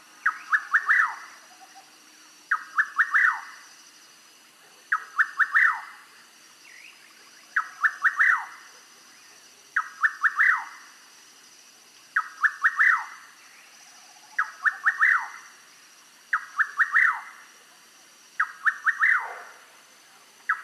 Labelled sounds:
Rufous Nightjar (Antrostomus rufus)
- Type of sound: song